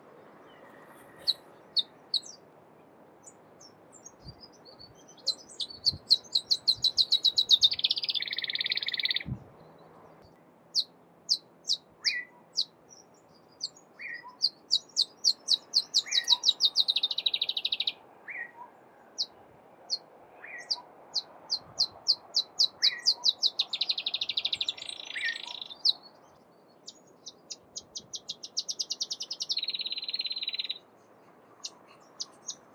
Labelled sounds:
Knysna Warbler (Bradypterus sylvaticus)
- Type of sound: song
- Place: Ndlambe Local Municipality (near Port Alfred), Western District, Eastern Cape, South Africa
- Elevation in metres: 10
- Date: 2021-08-15 12:00
- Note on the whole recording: Warbler heard singing from a very thick bush on the edge of a small lagoon at around midday in late winter